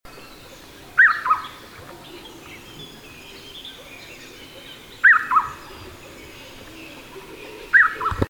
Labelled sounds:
Rusty-cheeked Scimitar Babbler (Pomatorhinus erythrogenys)
- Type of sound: call
- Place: pm India pangot uttarakhand
- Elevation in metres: 2000
- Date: 2012-05-22 4:10